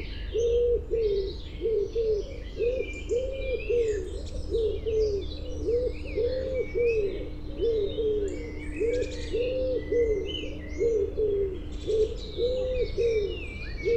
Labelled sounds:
Common Wood Pigeon (Columba palumbus)
- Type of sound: song